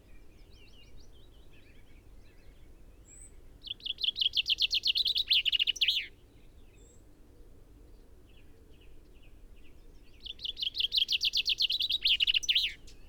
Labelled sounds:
Common Chaffinch (Fringilla coelebs)
- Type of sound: song